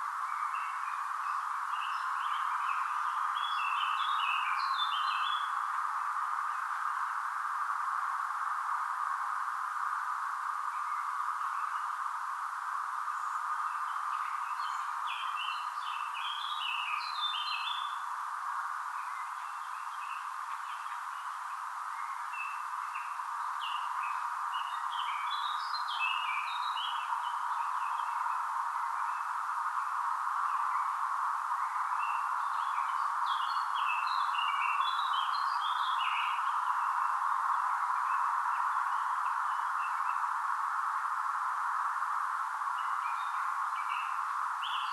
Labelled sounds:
Eurasian Blackcap (Sylvia atricapilla)
- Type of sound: song